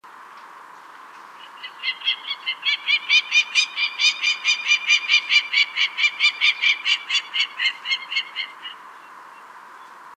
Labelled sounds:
Peregrine Falcon (Falco peregrinus)
- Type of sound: alarm call
- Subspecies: peregrinus
- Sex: female
- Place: Warszawa, Warszawa, mazowieckie, Poland
- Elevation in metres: 80
- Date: 2015-02-15 13:40
- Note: on the Hooded crow fling by